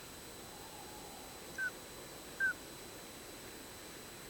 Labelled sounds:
Common Scoter (Melanitta nigra)
- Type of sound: nocturnal flight call
- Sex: male
- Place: Hov, Uppsala, Uppsala län, Sweden
- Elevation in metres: 30
- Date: 2022-05-09 00:14